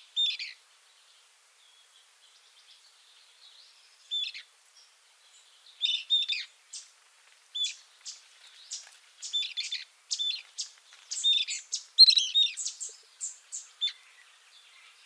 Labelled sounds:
Northern Beardless Tyrannulet (Camptostoma imberbe)
- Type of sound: call